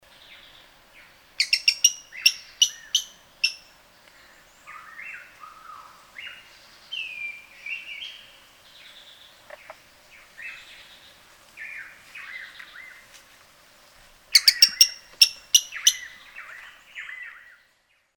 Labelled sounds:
Brown-breasted Bamboo Tyrant (Hemitriccus obsoletus)
- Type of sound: call
- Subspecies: obsoletus
- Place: Parque Estadual Intervales. Barra Grande, Brazil
- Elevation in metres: 800
- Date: 2003-10-30 08:39
- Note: Montane forest. This is Call A in our DVD-ROM 'Birds of Brazil'